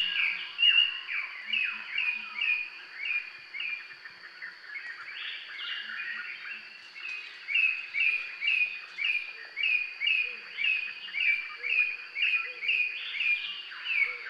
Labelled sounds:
African Thrush (Turdus pelios)
- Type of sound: song